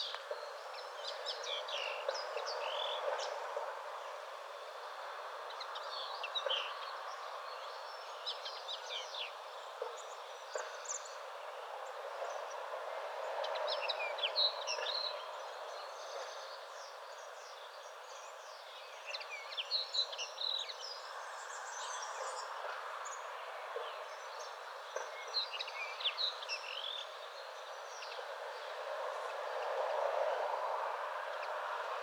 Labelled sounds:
Common Linnet (Linaria cannabina)
- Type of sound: song